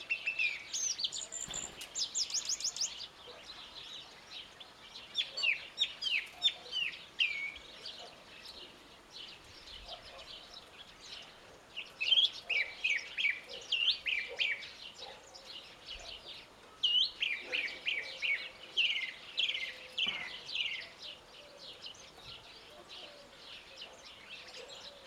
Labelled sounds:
Song Thrush (Turdus philomelos)
- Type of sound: song